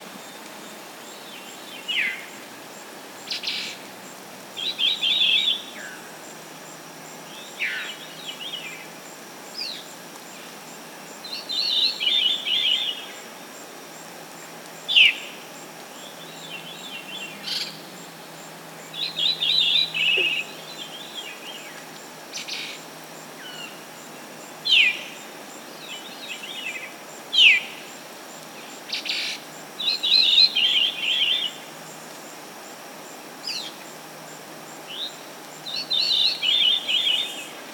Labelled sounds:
Veery (Catharus fuscescens)
- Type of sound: call, song
- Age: adult
- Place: Desert Pond Road, Mount Vernon, Kennebec County, Maine, United States
- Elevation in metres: 80
- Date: 2020-07-19 20:19
- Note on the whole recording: Calls and song fragments recorded at dusk in a wetland surrounded by mixed northern hardwood/conifer forest. Most of the background species are faint. Equipment: Sony PCM-M10 and a Sennheiser ME67. Edits: trimmed and normalized to -3 dB